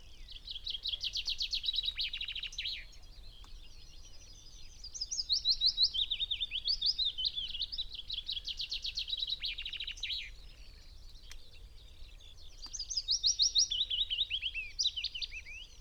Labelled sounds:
Willow Warbler (Phylloscopus trochilus)
- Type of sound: song